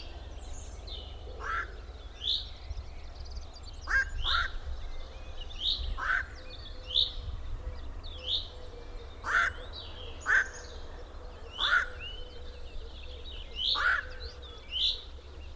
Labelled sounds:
Black-crowned Night Heron (Nycticorax nycticorax)
- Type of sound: call